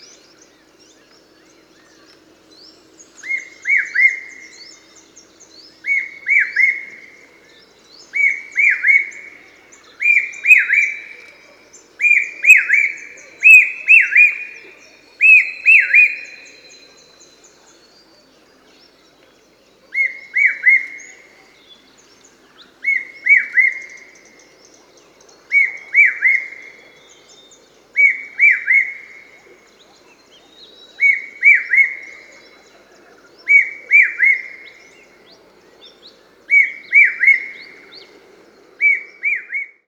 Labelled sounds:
Dark Hawk-Cuckoo (Hierococcyx bocki)
- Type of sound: song